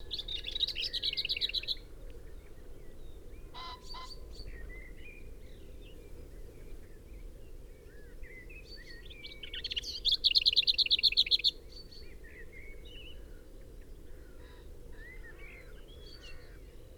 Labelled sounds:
Lesser Whitethroat (Curruca curruca)
- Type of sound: song
- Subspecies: curruca
- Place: Ryedale District (near West Lutton), North Yorkshire, England, United Kingdom
- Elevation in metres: 100
- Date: 2018-04-27 07:10